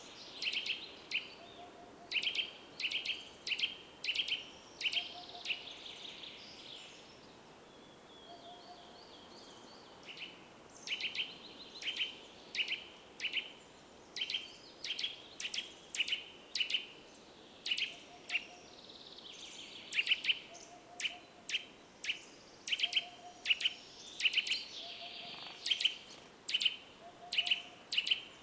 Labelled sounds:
Eurasian Hoopoe (Upupa epops)
- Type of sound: call
- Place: Gmina Rydzyna (near Rydzyna), Leszno County, Greater Poland Voivodeship, Poland
- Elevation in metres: 100
- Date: 2023-05-07 06:35
- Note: Edge of coniferous forest. No edit